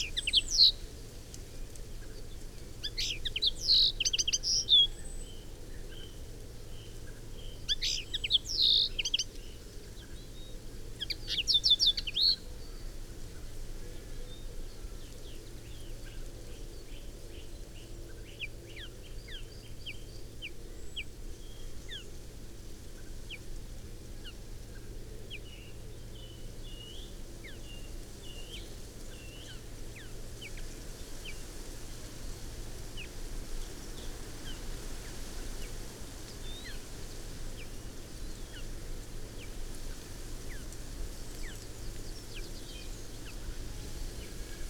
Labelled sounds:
Common Linnet (Linaria cannabina)